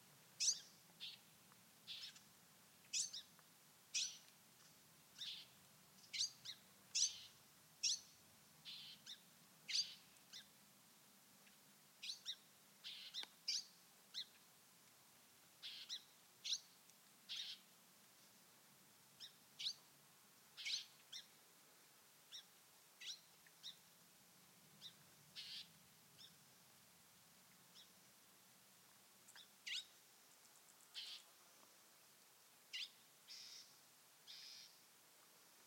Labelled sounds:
Bewick's Wren (Thryomanes bewickii)
- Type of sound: call